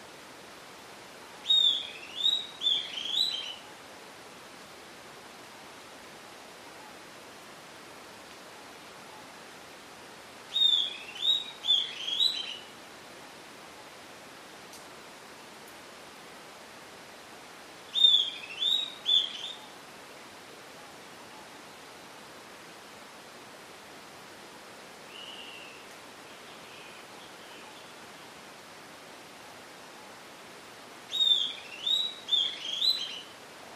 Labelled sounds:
Southern Antpipit (Corythopis delalandi)
- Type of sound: song